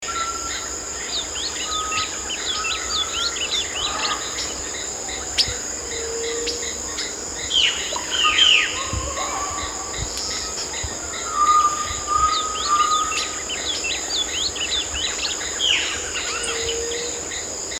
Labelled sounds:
Caqueta Seedeater (Sporophila murallae)
- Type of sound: song
- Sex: male
- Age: adult
- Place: Rio Javarí, AM. Reserva Natural Palmarí, Brazil
- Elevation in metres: 80
- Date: 2020-09-23 16:00